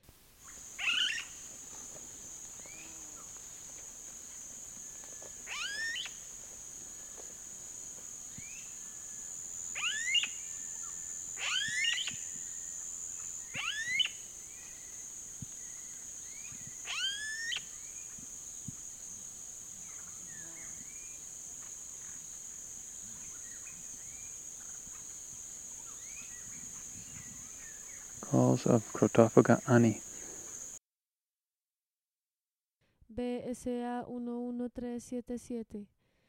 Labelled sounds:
Smooth-billed Ani (Crotophaga ani)